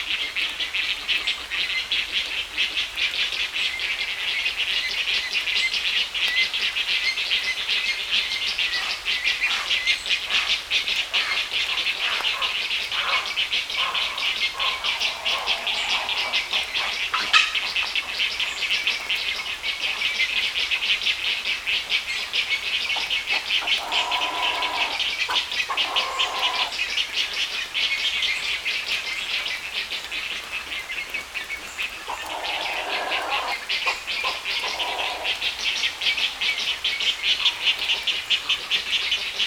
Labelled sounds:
Grey Heron (Ardea cinerea)